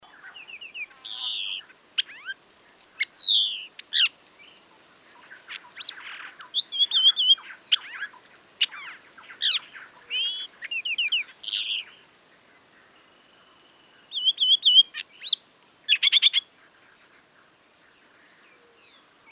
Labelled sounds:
Variable Oriole (Icterus pyrrhopterus)
- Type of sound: song
- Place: Transpantaneira south of Pixaim, MT, Brazil
- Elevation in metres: 110
- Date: 2003-12-04 08:12
- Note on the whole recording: Further natural song by same bird